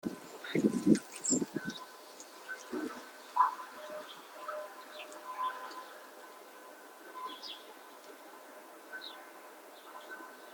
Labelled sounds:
Common Blackbird (Turdus merula)
- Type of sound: call
- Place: Augsburg, Vogelmauer 13, Germany
- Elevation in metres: 480
- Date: 2018-01-01 10:30
- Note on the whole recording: "call-srri-[high pitched]" -- at my balcony -....birds in gardens of neighbors ... city habitat - sound was trapped for 2 1/2 hours -- [NO!! BIRD SEEN!] -{new years day!}